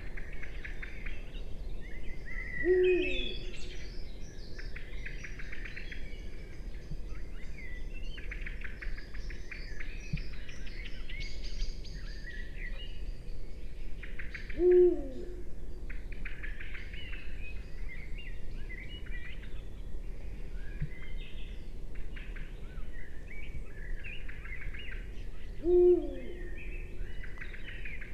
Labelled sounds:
Eurasian Eagle-Owl (Bubo bubo)
- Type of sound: song